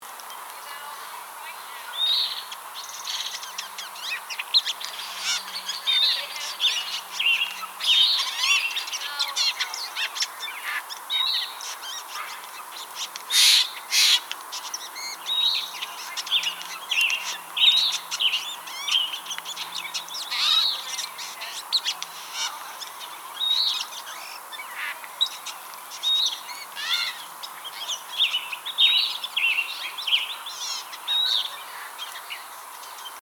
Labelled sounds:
Steller's Jay (Cyanocitta stelleri)
- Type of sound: call
- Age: juvenile
- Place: Davis Creek Regional Park, Washoe County, Nevada, United States
- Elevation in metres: 1600
- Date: 2020-07-03 10:00
- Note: about 5m away in Jeffrey pine forest